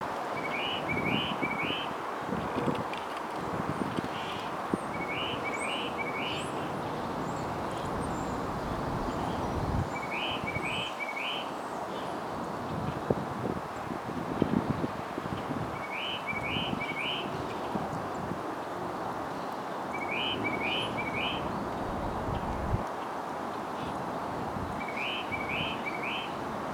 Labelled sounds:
Tufted Titmouse (Baeolophus bicolor)
- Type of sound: call, song
- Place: Horseshoe Pond, Merrimack, Hillsborough County, New Hampshire, United States
- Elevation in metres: 30
- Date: 2018-04-01 15:00
- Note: Atypical vocalization, "towhee-like" to me. Heard on multiple occasions at this location but I finally saw the bird this time. Habitat is open water with marsh and scrub-shrub, with some red maple swamp, bordering upland forest and suburban residential area. While the bird had been heard in the marsh before, this time it was at about eye level on a pine branch in a backyard. The identity of the bird had been a mystery for some time. I have not heard this particular vocalization at any other location, nor do any existing titmouse recordings here match it precisely, so I hope this can help document it and help anyone else who may have heard something similar!